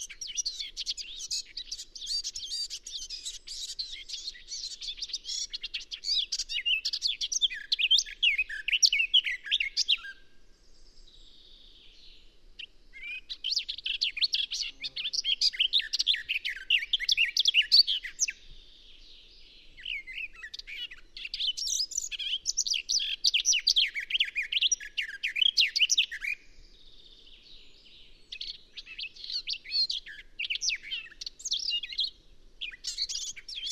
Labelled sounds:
Garden Warbler (Sylvia borin)
- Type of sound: song